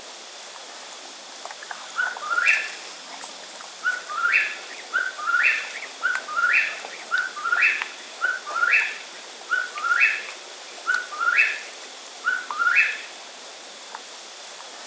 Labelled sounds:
Eastern Whip-poor-will (Antrostomus vociferus)
- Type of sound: song
- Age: adult
- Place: Fort Drum Marsh, Indian River County, Florida, United States
- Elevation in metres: 20
- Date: 2022-03-05 06:01
- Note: Bird singing in open palmetto, grass field